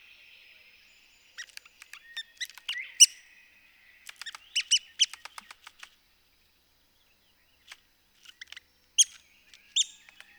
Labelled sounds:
Red-cockaded Woodpecker (Leuconotopicus borealis)